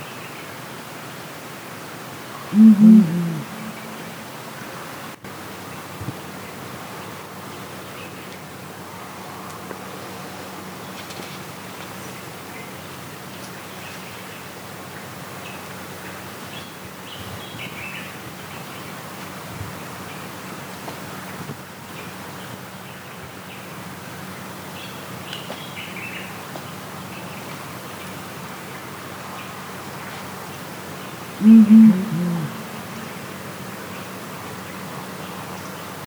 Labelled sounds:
Blakiston's Fish Owl (Bubo blakistoni)
- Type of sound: song